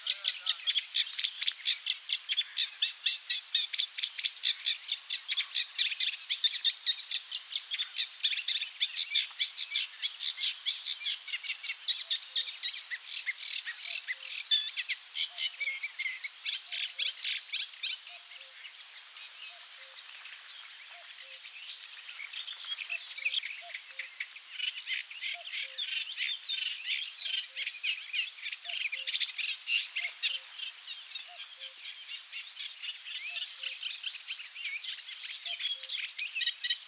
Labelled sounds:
Eurasian Reed Warbler (Acrocephalus scirpaceus)
- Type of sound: song